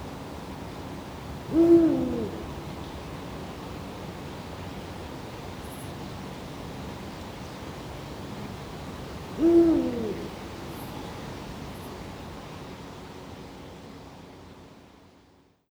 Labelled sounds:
Eurasian Eagle-Owl (Bubo bubo)
- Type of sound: song